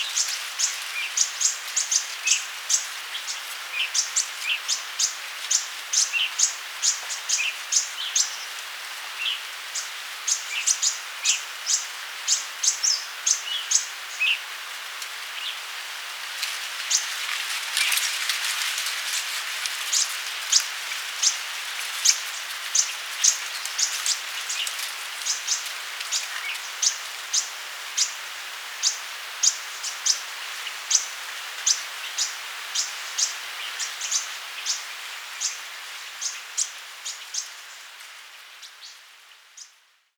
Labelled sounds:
Mrs. Gould's Sunbird (Aethopyga gouldiae)
- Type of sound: call